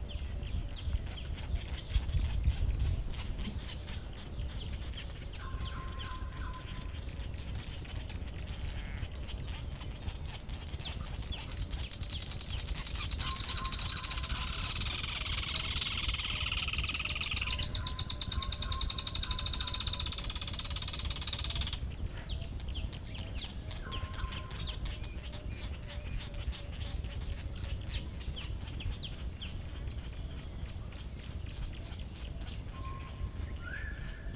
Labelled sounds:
Blue Malkoha (Ceuthmochares aereus)
- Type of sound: song